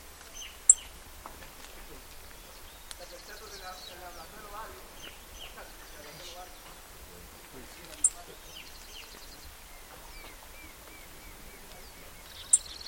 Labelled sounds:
Yellow-scarfed Tanager (Iridosornis reinhardti)
- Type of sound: call
- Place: Calla Calla to Leymebamba, Amazonas, Peru
- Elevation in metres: 2700
- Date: 2014-05-17 06:30
- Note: Unseen bird in the fog next to the road